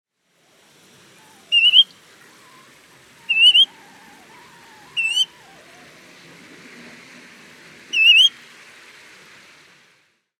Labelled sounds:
Grey-tailed Tattler (Tringa brevipes)
- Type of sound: call
- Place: Boonooroo, Fraser Coast Regional, Queensland, Australia
- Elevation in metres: 0
- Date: 2022-02-20 08:30